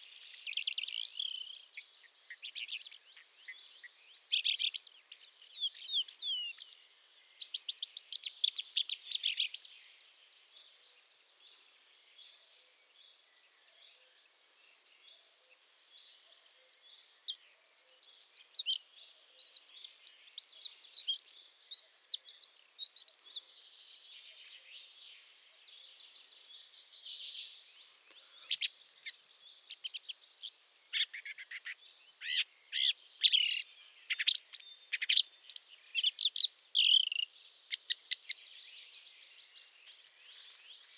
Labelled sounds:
Red-backed Shrike (Lanius collurio)